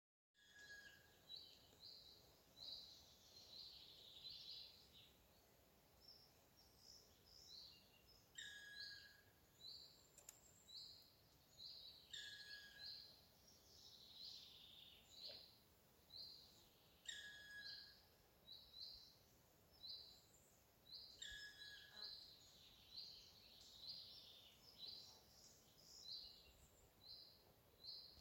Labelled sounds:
Black Woodpecker (Dryocopus martius)
- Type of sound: call
- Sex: male
- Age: adult
- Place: Sila National Park, Province of Cosenza, Calabria, Italy
- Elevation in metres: 1600
- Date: 2022-05-21 14:14